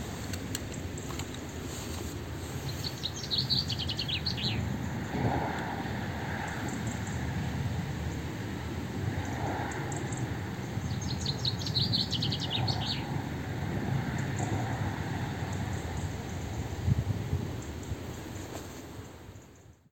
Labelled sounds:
Common Chaffinch (Fringilla coelebs)
- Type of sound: song